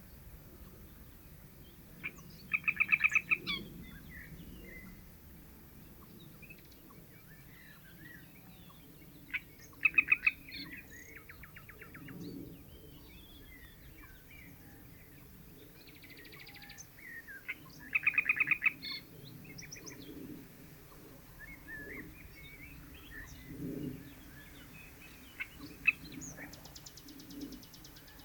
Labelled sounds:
Great Reed Warbler (Acrocephalus arundinaceus)
- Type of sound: song
- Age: adult
- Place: La Puye, Vienne, Poitou-Charentes, France
- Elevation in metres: 110
- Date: 2011-06-06 09:30